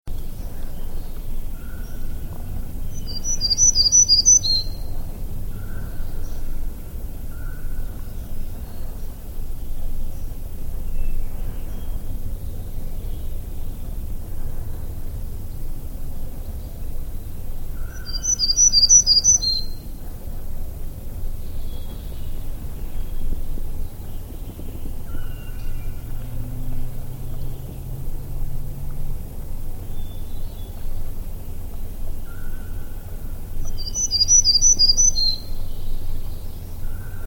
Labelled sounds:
Hermit Warbler (Setophaga occidentalis)
- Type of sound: song
- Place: Yuba Pass, California, United States
- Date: 2004-06-15 08:30